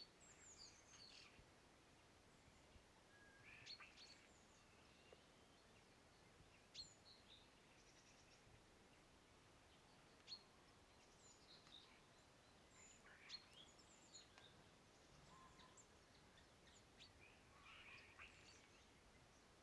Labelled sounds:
Great Tit (Parus major)
- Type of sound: call